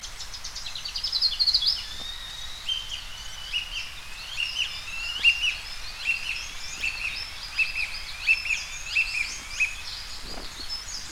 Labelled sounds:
Strong-billed Woodcreeper (Xiphocolaptes promeropirhynchus)
- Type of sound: song
- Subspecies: promeropirhynchus
- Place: El Morro - Aricagua road, Merida, Venezuela
- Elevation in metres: 1000
- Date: 2000-07-30 06:00
- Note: ID certainty 100%. (Archiv. tape 114 side A track 11 seq. C)